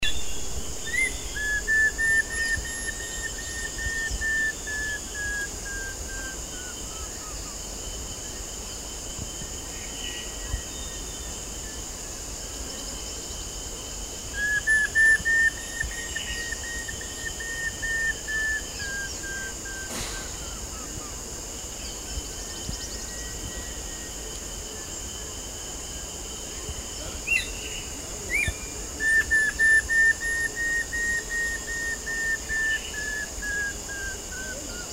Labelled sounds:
Chocolate-backed Kingfisher (Halcyon badia)
- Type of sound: song
- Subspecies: badia
- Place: Kakum National Park, Ghana
- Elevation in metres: 100
- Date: 2010-03-02
- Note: Two birds, one singing close and seen well, responding to a distant bird from the Canopy Walkway